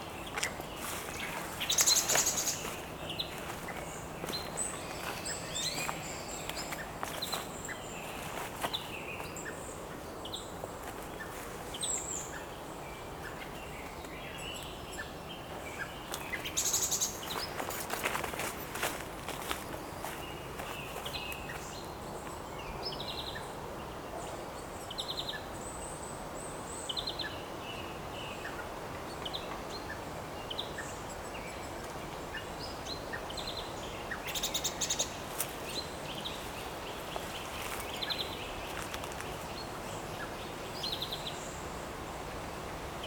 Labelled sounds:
Song Thrush (Turdus philomelos)
- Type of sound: alarm call